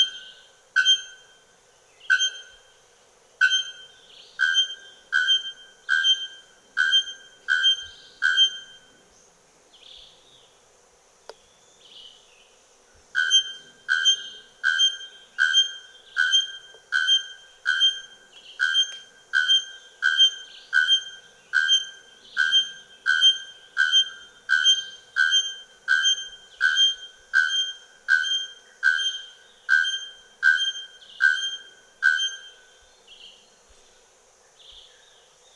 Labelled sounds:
Bare-throated Bellbird (Procnias nudicollis)
- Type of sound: song